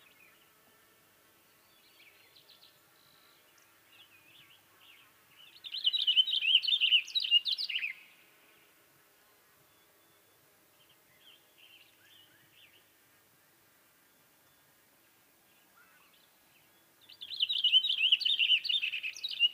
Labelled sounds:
Cassin's Finch (Haemorhous cassinii)
- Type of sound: song